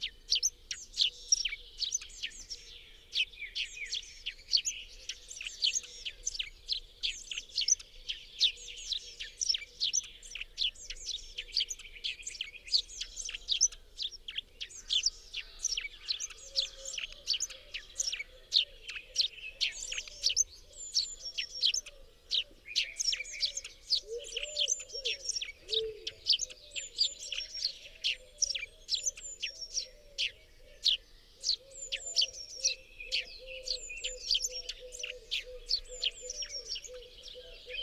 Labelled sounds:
Eurasian Blue Tit (Cyanistes caeruleus)
- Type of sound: song